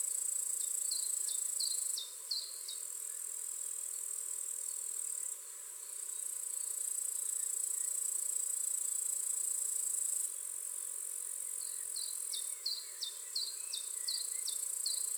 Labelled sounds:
Common Chiffchaff (Phylloscopus collybita)